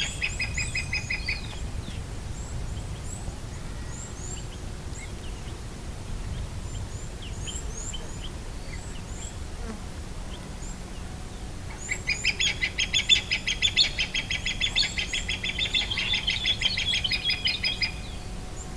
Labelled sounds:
Crowned Hornbill (Lophoceros alboterminatus)
- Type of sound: song